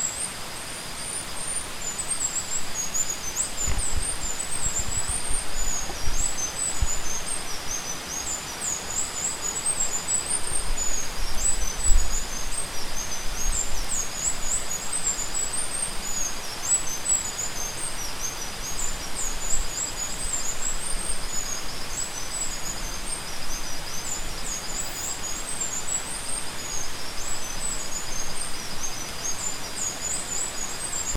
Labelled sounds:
Olive Finch (Arremon castaneiceps)